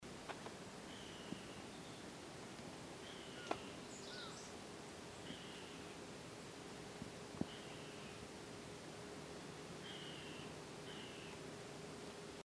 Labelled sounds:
Collared Trogon (Trogon collaris)
- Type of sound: call, song
- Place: Reserva Río Grande de Santiago, San Rafael, San Ramón, Provincia de Alajuela, Costa Rica
- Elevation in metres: 1400
- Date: 2020-02-07 08:00